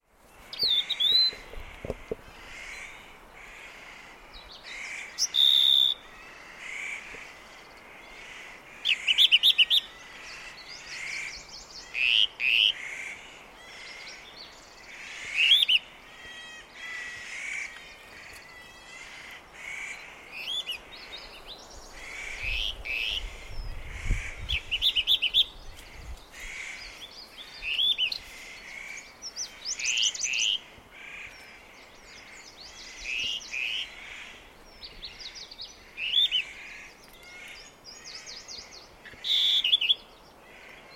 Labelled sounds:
Firethroat (Calliope pectardens)
- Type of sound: song
- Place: Erlang, Sichuan, China
- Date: 2015-05-25 15:00
- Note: Same bird as featured in XC282731. Singing very strongly from a low pine, right overhead